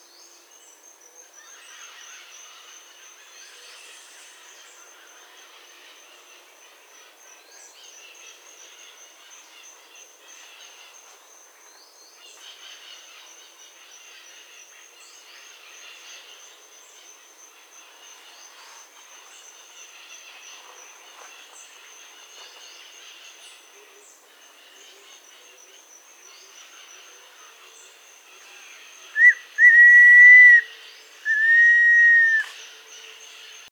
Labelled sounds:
Western Striolated Puffbird (Nystalus obamai)
- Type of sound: song